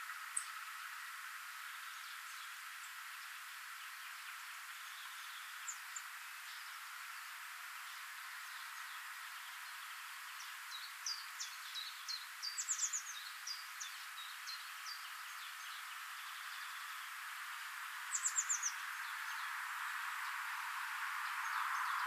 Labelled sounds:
Eurasian Blue Tit (Cyanistes caeruleus)
- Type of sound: call